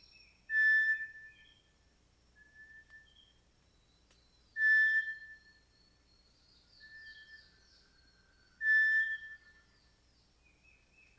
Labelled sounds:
Cinereous Tinamou (Crypturellus cinereus)
- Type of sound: song